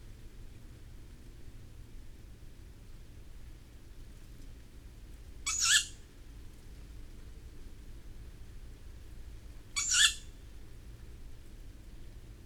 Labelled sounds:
Tawny Owl (Strix aluco)
- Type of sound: call